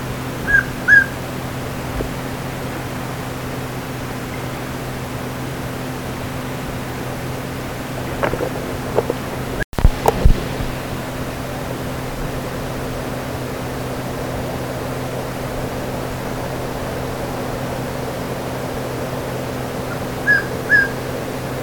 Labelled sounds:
Tawny Antpitta (Grallaria quitensis)
- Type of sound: song
- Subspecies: quitensis
- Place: Cotopaxi NP, Pichincha, Ecuador
- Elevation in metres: 3800
- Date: 1991-02-16
- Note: Two-note spontaneous song